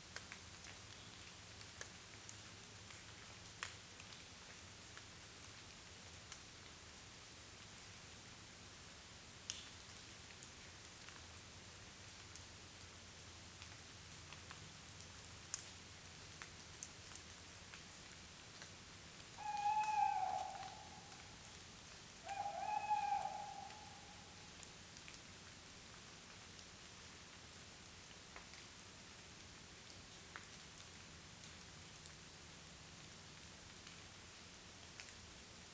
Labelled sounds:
Tawny Owl (Strix aluco)